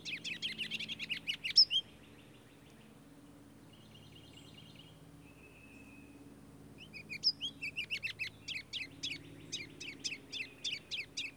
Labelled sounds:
Ruby-crowned Kinglet (Corthylio calendula)